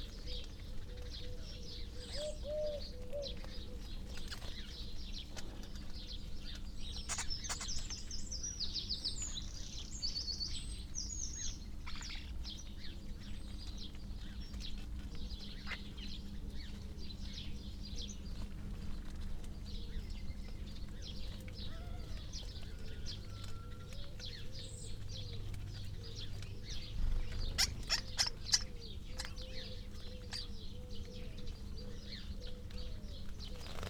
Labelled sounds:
Common Starling (Sturnus vulgaris)